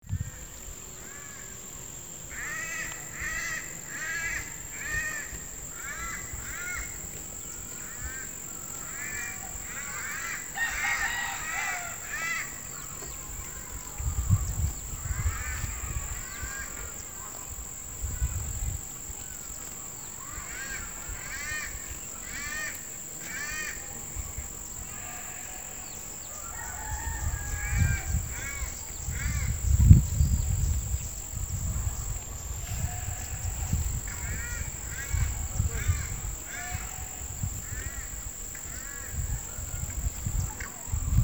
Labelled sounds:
Cuban Palm Crow (Corvus minutus)
- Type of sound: call
- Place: Najasa, Camagüey, Cuba
- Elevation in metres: 110
- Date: 2018-10-24 09:06